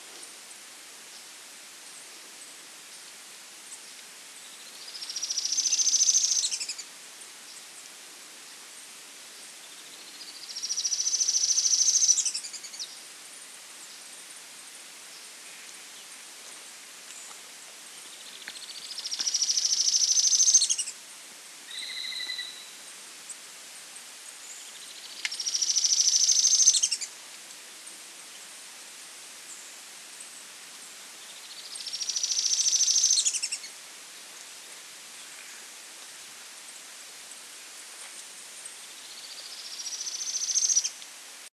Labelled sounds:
Black-throated Thistletail (Asthenes harterti)